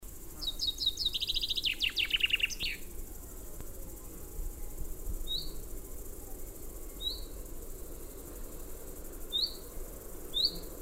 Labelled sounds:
Common Chaffinch (Fringilla coelebs)
- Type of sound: call, song
- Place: Savelli, Province of Crotone, Calabria, Italy
- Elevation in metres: 1200
- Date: 2012-06-27 10:30